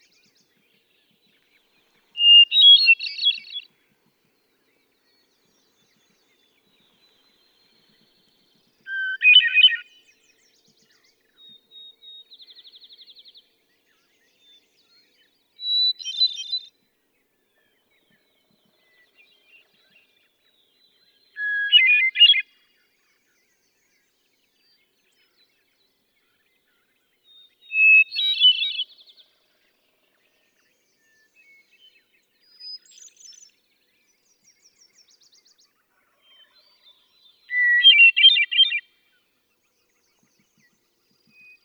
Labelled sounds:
Hermit Thrush (Catharus guttatus)
- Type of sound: song